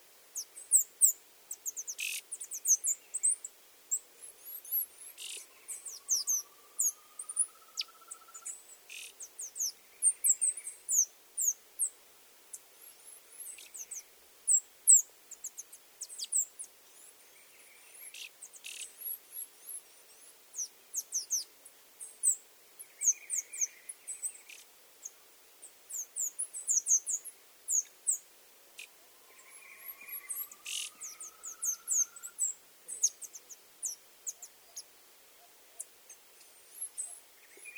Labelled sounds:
Brassy-breasted Tanager (Tangara desmaresti)